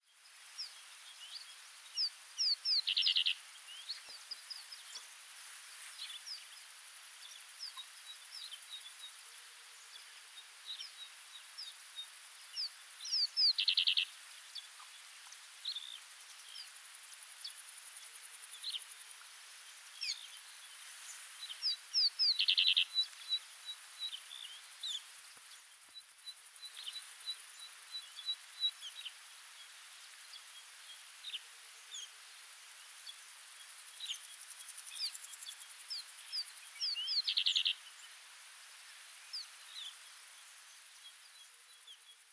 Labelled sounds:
Rattling Cisticola (Cisticola chiniana)
- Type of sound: song
- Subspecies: ukamba
- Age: adult
- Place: Swara Plains Conservancy, Lukenya, Machakos County, Kenya
- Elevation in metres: 1600
- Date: 2020-02-01 08:15